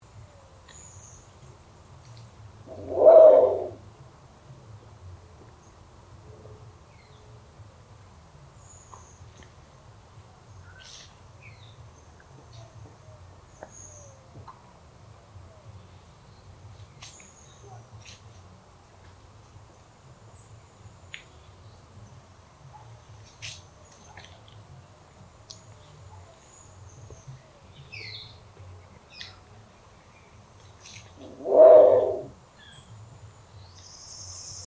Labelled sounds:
Jamaican Owl (Asio grammicus)
- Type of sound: call, song
- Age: adult
- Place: Green Castle Estate House, Robins Bay, Saint Mary Parish, Jamaica
- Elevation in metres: 120
- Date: 2022-01-24 17:00
- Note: About 10m away in canopy of forest